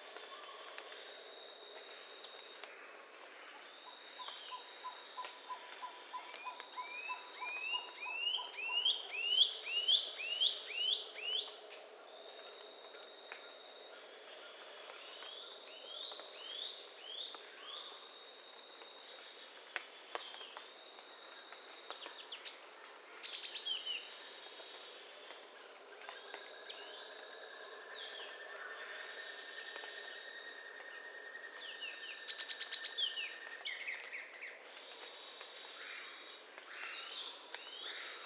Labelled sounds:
Grey Antwren (Myrmotherula menetriesii)
- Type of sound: song